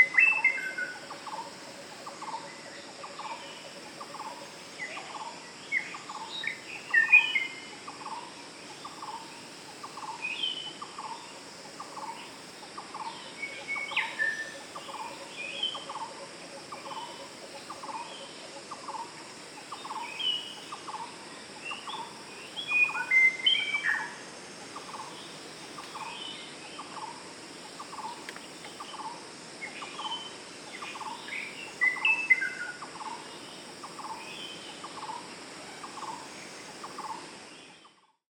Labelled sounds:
Lesser Racket-tailed Drongo (Dicrurus remifer)
- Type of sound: song